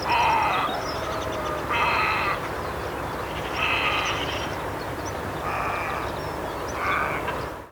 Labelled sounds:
Little Egret (Egretta garzetta)
- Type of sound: flight call
- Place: Salinas da Ribeira do Almargem, Tavira, Faro, Portugal
- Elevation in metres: 0
- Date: 2021-10-28 09:07